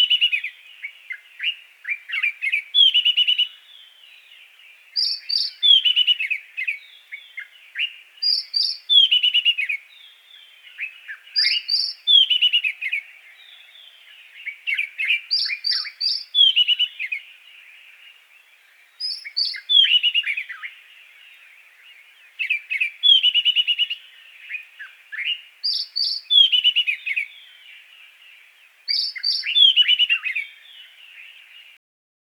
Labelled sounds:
White-browed Scrub Robin (Cercotrichas leucophrys)